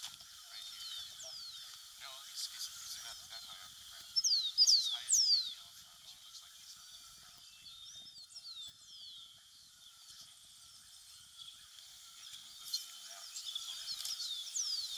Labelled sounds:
Rufous-collared Sparrow (Zonotrichia capensis)
- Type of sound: song